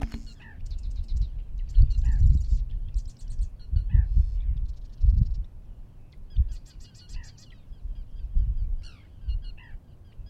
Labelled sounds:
Black Rail (Laterallus jamaicensis)
- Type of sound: song
- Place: South San Francisco Bay, United States
- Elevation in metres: 0
- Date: 2013-06-30 09:30